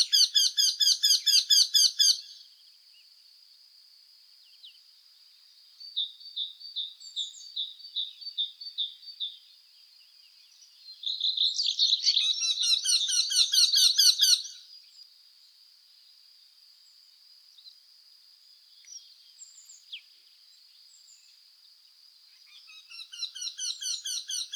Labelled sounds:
Eurasian Wryneck (Jynx torquilla)
- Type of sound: song